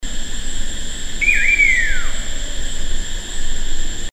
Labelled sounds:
Great Eared Nightjar (Lyncornis macrotis)
- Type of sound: song
- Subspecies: cerviniceps
- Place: Cambodia Seima Biodiversity Conservation Area - trails behind HQ, Cambodia
- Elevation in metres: 140
- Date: 2012-03-18 05:15